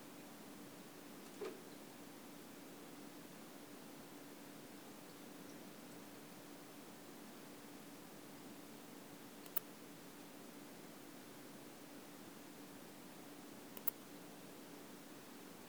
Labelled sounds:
Elimaea subcarinata
- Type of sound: calling song